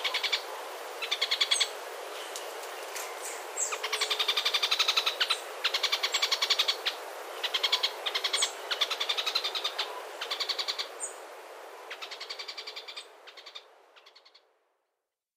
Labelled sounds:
Black-capped Antwren (Herpsilochmus atricapillus)
- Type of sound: call